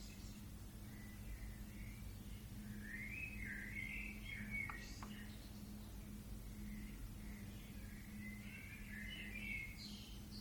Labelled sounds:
Common Blackbird (Turdus merula)
- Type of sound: song